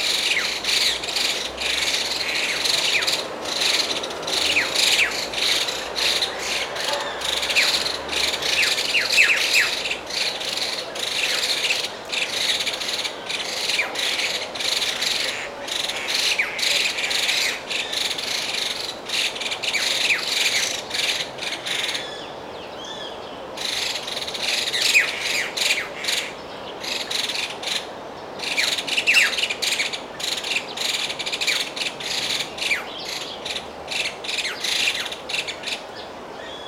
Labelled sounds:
Masked Laughingthrush (Pterorhinus perspicillatus)
- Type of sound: call